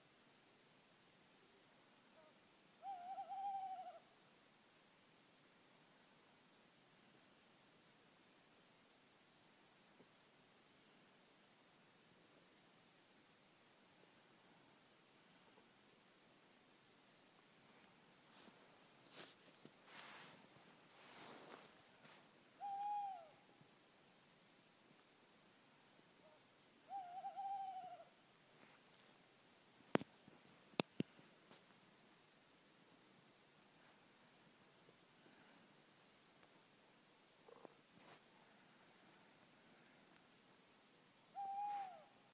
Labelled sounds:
Tawny Owl (Strix aluco)
- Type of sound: song